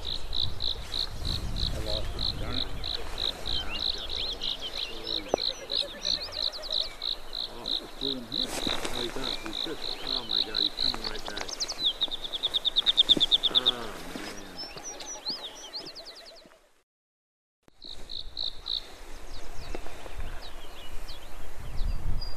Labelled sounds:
Bluethroat (Luscinia svecica)
- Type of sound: song